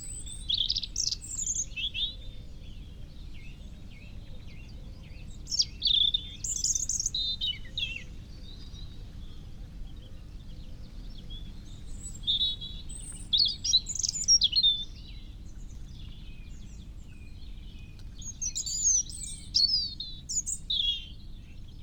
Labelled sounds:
European Robin (Erithacus rubecula)
- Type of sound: song